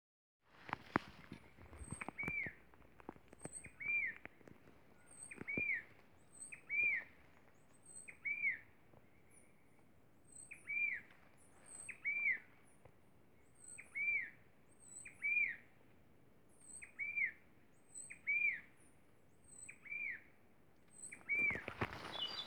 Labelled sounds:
Grey-breasted Wood Wren (Henicorhina leucophrys)
- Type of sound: call
- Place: Monterredondo, Cundinamarca, Colombia
- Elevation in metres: 2500
- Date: 2016-04-01 08:00